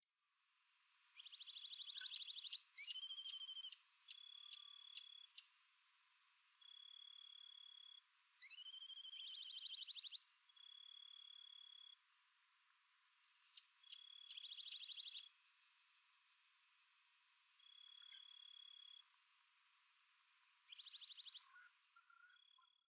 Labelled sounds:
Tinkling Cisticola (Cisticola rufilatus)
- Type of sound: call
- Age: adult
- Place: Pomfret (near Tosca), Bophirima, North West, South Africa
- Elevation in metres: 1100
- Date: 2022-04-11 17:30
- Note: Calling from bushes along road